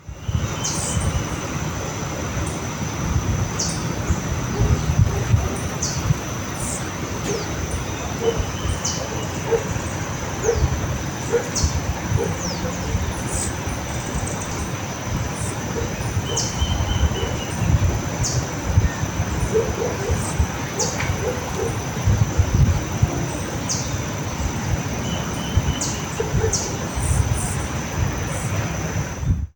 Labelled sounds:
Turquoise Dacnis (Dacnis hartlaubi)
- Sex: male
- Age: adult
- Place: Via La Cielito, Pereira, Risaralda, Colombia
- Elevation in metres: 1400
- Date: 2022-01-30 17:30